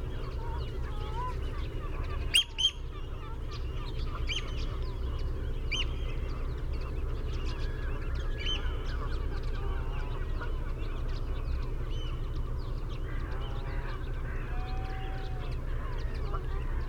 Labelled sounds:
Canada Goose (Branta canadensis)
- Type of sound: call